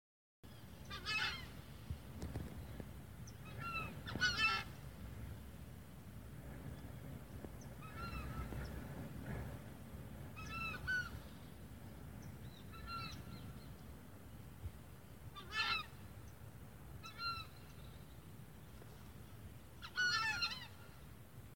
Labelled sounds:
Southern Screamer (Chauna torquata)
- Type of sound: call
- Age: adult
- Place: Corredor do Senandes, Rio Grande, Rio Grande do Sul, Brazil
- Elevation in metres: 0
- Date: 2020-03-17 13:18